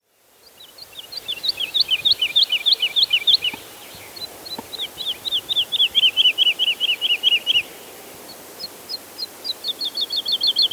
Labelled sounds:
Woodlark (Lullula arborea)
- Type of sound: song
- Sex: male
- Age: adult
- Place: Tavastkyro, Tampere, Pirkanmaa, Finland
- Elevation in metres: 140
- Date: 2021-04-17 07:00